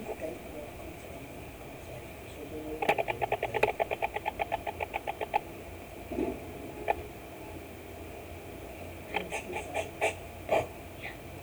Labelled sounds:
Poecilimon martinae